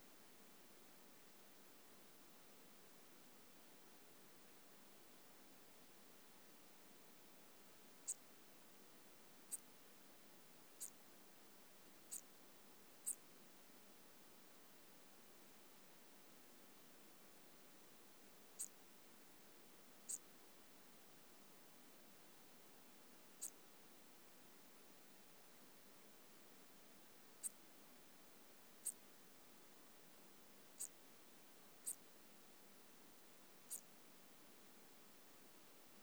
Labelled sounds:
Schmidt's Marbled Bush-cricket (Eupholidoptera schmidti)
- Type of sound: calling song